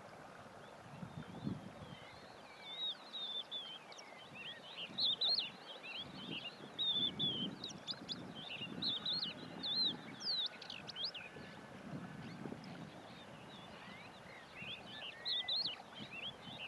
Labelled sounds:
Crested Lark (Galerida cristata)